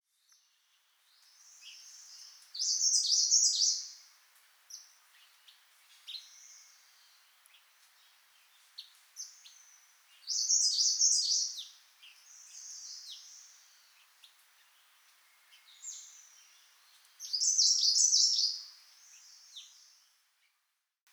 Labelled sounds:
Davison's Leaf Warbler (Phylloscopus intensior)
- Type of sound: song
- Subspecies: muleyitensis
- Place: KM 34.5 Trail, Doi Inthanon National Park, Thailand
- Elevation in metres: 1600
- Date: 2021-12-28 12:00